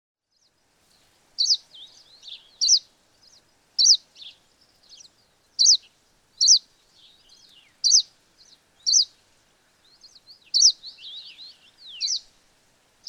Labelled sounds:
Greenish Warbler (Phylloscopus trochiloides)
- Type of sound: call
- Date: 2019-07-03 7:10